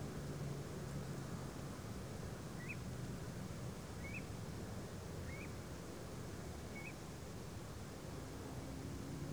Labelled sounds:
Common Ringed Plover (Charadrius hiaticula)
- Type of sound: call, flight call, nocturnal flight call
- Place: Arrondissement de la Rochelle (near Saint-Xandre), Charente-Maritime, Nouvelle-Aquitaine, France
- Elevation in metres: 20
- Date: 2023-09-29 02:58